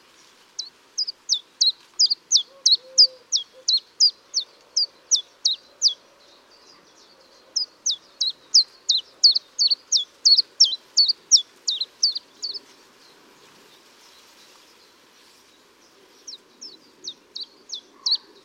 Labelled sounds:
Common Chiffchaff (Phylloscopus collybita)
- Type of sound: song